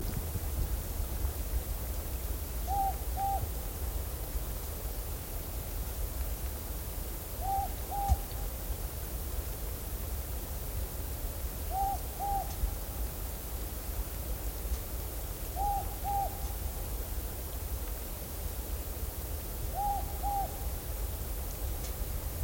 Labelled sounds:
Morepork (Ninox novaeseelandiae)
- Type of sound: call
- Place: Okarito, Westland District, West Coast, New Zealand
- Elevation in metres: 80
- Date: 2020-01-27 22:00